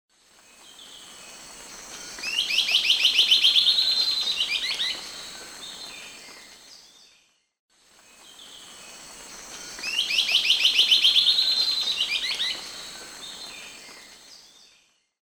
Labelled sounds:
Bicolored Antbird (Gymnopithys bicolor)
- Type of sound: song
- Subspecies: aequatorialis
- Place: Esmeraldas: Playa de Oro, foothill zone ca. 7 km E of village, Río Santiago, Ecuador
- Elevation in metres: 150